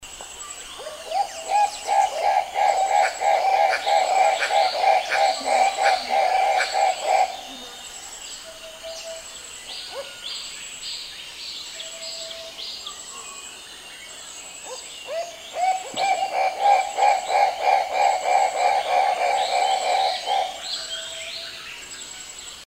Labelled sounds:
Guinea Turaco (Tauraco persa)
- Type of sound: song
- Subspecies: persa
- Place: Mankon Sacred Forest, Mankon, Cameroon
- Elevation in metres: 1300
- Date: 2012-04-03
- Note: Several birds moving through the upper canopy